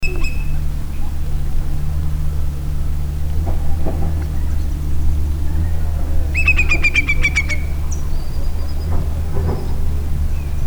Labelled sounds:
Eurasian Whimbrel (Numenius phaeopus)
- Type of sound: call
- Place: Antsiranana Urban, Antsiranana Province, Madagascar
- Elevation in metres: 0
- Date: 2021-02-25 11:10